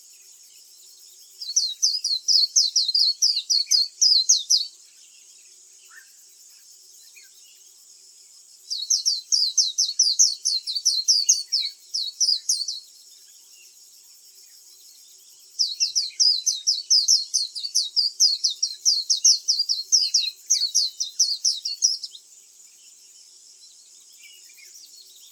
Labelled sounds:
Swinhoe's White-eye (Zosterops simplex)
- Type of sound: song